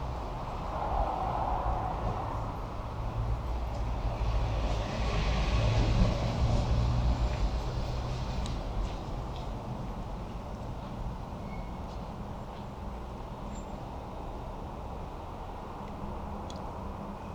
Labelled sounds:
Tawny Owl (Strix aluco)
- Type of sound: song